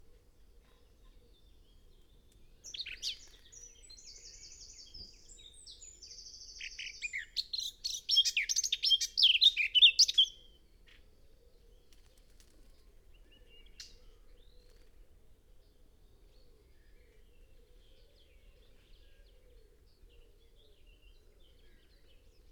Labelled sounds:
Eurasian Blackcap (Sylvia atricapilla)
- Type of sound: song
- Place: Ryedale District (near West Lutton), North Yorkshire, England, United Kingdom
- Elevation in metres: 100
- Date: 2017-05-02 06:36
- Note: Blackcap song ... not filtered ... parabolic ... background noise ... two birds present